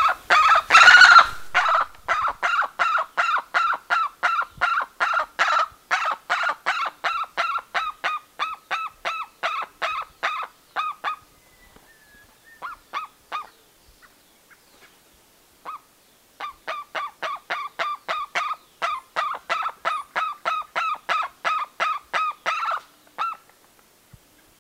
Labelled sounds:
Band-tailed Guan (Penelope argyrotis)
- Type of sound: alarm call